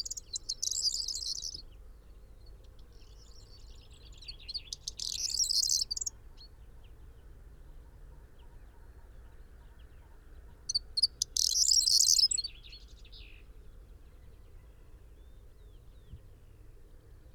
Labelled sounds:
Corn Bunting (Emberiza calandra)
- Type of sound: song